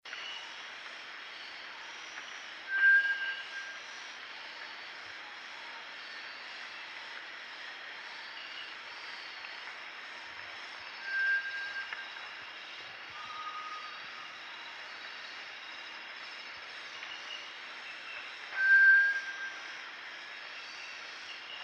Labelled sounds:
Cinereous Tinamou (Crypturellus cinereus)
- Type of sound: song
- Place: Parque Estadual Chandless, Santa Rosa do Purus, Acre, Brazil
- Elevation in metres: 265
- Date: 2008-08-04 18:55
- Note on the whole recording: DCB 625-18d